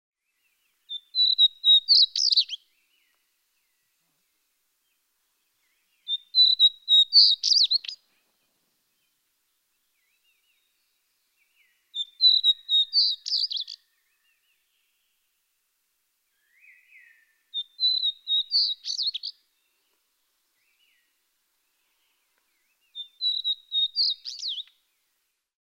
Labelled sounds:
White-bellied Redstart (Luscinia phaenicuroides)
- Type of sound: song
- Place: Beishan National Forest Park, Qinghai, China
- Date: 2019-07-07 07:30